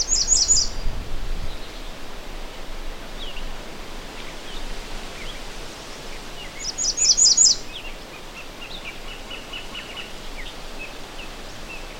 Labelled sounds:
American Redstart (Setophaga ruticilla)
- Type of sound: song
- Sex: male
- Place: Waterton Lakes National Park, Alberta, Canada
- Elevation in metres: 1300
- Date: 2016-07-05 07:30
- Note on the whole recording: Amplified to -3 dB. Habitat=Aspen, large Poplar, willow and other shrubbery, near the Waterton River. Bird singing from the tall shrubbery. Probably the same bird as in XC358335